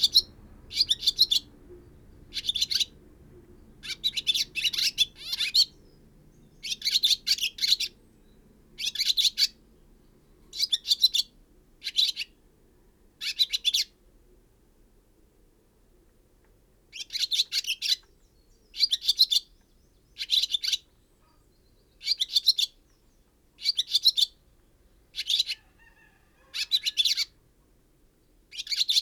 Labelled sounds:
Barn Swallow (Hirundo rustica)
- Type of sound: song